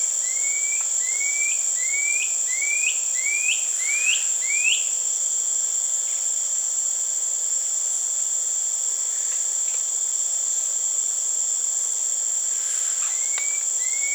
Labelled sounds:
Grey Antwren (Myrmotherula menetriesii)
- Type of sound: song